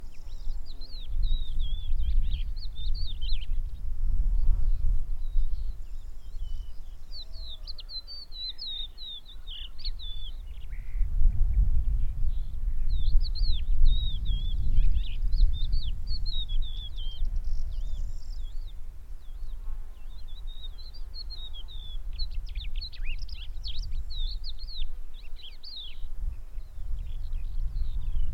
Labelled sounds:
Crested Lark (Galerida cristata)
- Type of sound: song
- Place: Tarquinia, Province of Viterbo, Lazio, Italy
- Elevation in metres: 170
- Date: 2022-05-20 11:30